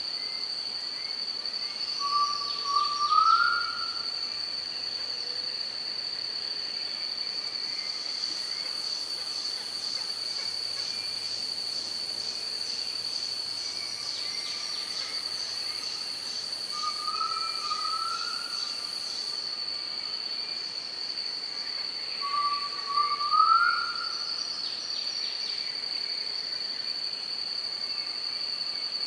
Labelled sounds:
Undulated Tinamou (Crypturellus undulatus)
- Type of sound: call
- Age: adult
- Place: Parque Estadual Altamiro de Moura Pacheco, Goianápolis, Goiás, Brazil
- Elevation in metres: 800
- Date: 2023-09-03 6:03
- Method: in the hand